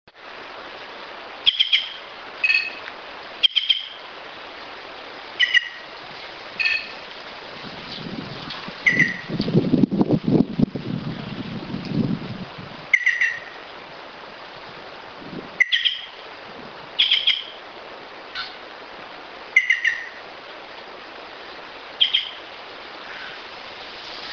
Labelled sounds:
White-naped Jay (Cyanocorax cyanopogon)
- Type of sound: song
- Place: Guarani de Goiás, state of Goiás, Brazil
- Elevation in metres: 650
- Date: 2014-08-17 07:30